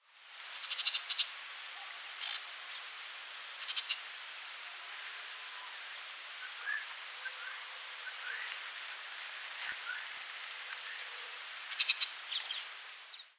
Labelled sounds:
Woodchat Shrike (Lanius senator)
- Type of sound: call
- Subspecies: senator
- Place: Mbodiene, Thiès, Senegal
- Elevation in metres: 0
- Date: 2019-12-24 07:30